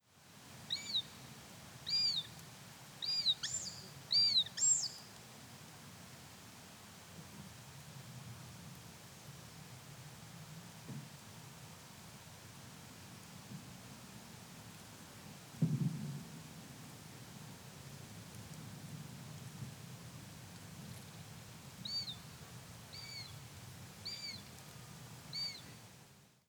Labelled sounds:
Western Marsh Harrier (Circus aeruginosus)
- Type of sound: call
- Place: Göksu deltası, Silifke, Mersin, Turkey
- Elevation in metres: 0
- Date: 2020-12-20 12:55
- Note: High-pass filtered (250Hz, 6dB). d-100 + em172 clippy